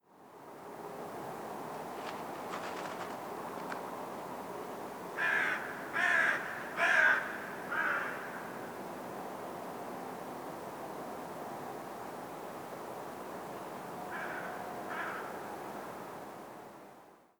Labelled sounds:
Carrion Crow (Corvus corone)
- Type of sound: alarm call, flight call, nocturnal flight call
- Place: Monument A Georges Brugmann (near Jette), Bruxelles, Belgium
- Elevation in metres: 40
- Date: 2020-03-16 23:05
- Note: NFC-recording: Editing +10db